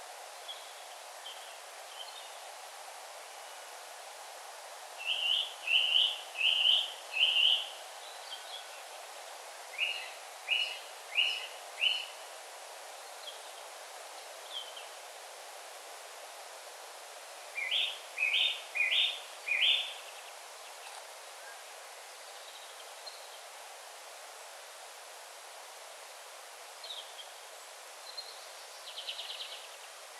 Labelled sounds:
Song Thrush (Turdus philomelos)
- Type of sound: song